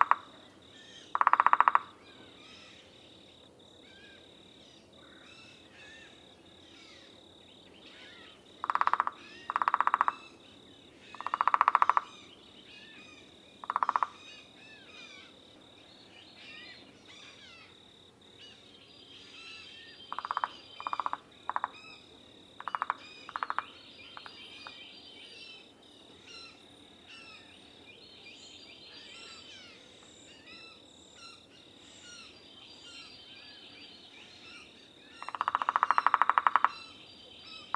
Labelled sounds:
Downy Woodpecker (Dryobates pubescens)
- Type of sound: drumming